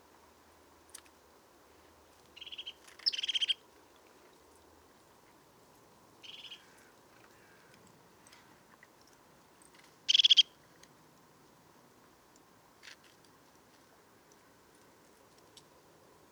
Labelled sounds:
European Crested Tit (Lophophanes cristatus)
- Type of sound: call